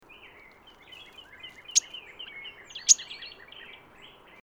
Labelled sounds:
Mourning Warbler (Geothlypis philadelphia)
- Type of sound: call
- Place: Elsen's Hill, DuPage County, Illinois, United States
- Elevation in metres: 240
- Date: 2020-05-09 13:07